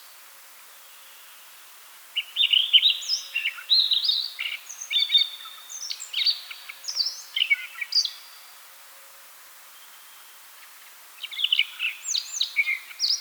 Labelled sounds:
Siberian Rubythroat (Calliope calliope)
- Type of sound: song